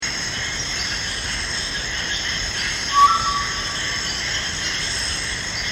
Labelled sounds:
Grey Tinamou (Tinamus tao)
- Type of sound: Two-note song (duet?)
- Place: Serranía Cuchilla, Pilón Lajas Biosphere Reserve, Beni, Bolivia
- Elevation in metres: 500
- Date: 1998-10-21 5:10
- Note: Not seen. Unlike the common one-note song that is heard throughout the year, this two-note song (possibly a type of duet between a pair) has only been recorded at the onset of the rainy season (October/November). The sound is heard frequently at dawn and dusk (every five to ten minutes) and less often throughout the day. At 700 m. LNS #96077